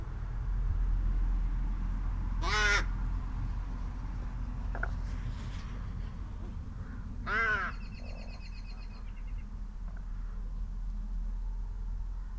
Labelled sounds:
Rook (Corvus frugilegus)
- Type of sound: flight call
- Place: Ireland (near Buttevant), Cork, County Cork, Ireland
- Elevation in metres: 90
- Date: 2021-04-12 10:00